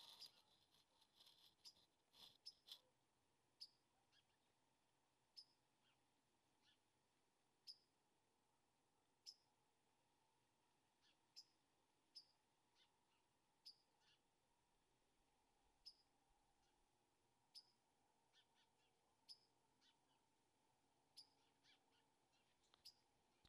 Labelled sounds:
Blue Grosbeak (Passerina caerulea)
- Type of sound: call